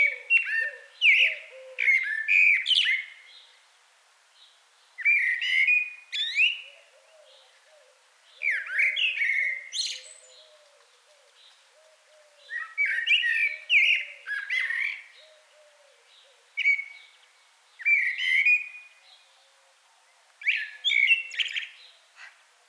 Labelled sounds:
Common Blackbird (Turdus merula)
- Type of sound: song